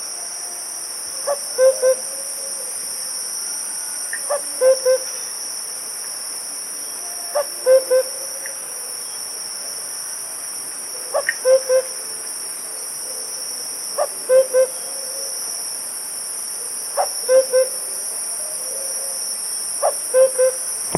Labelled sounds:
Sunda Cuckoo (Cuculus lepidus)
- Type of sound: song